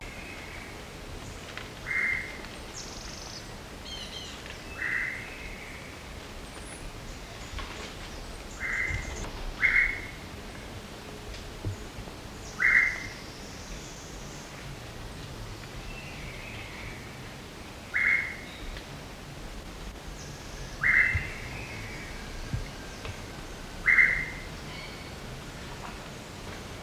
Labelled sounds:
Schwartz's Antthrush (Chamaeza turdina)
- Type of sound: call
- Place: Zona Amortiguación PNN Cueva de los Guacharos, El Diviso, Acevedo, Huila, Colombia
- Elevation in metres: 1950
- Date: 2005-08-18